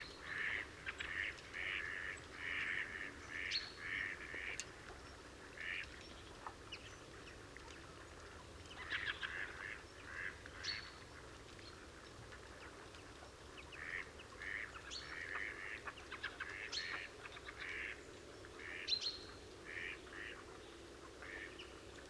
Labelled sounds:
Fieldfare (Turdus pilaris)
- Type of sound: call, flight call
- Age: adult
- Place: Tierras de Cantalejo y Santa María la Real de Nieva (near Bernardos), Segovia, Castile and León, Spain
- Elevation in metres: 800
- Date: 2022-11-26 13:30
- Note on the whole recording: Little flock of fieldfares perched on a Populus alba tree, nexto to a lagoon and suddenly fly away. Habitat: Pinus pinaster forest with a little lagoon